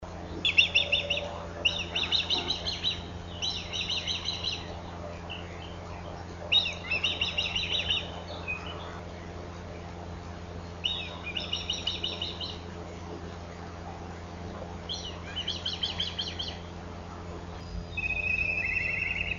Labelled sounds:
Black Kite (Milvus migrans)
- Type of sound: call
- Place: Idro, Brescia, Lombardy, Italy
- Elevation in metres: 420
- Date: 2005-05-15 10:25